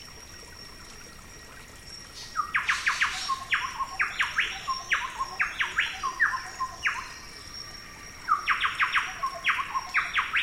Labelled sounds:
Chowchilla (Orthonyx spaldingii)
- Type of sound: song